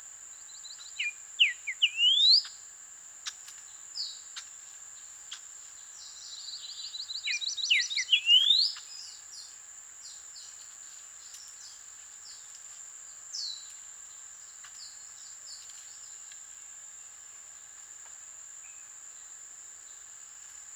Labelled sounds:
Cinnamon-bellied Saltator (Saltator grandis)
- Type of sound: song
- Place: Boca del Río, Boca del Río, Veracruz, Mexico
- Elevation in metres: 0
- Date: 2023-07-14 07:48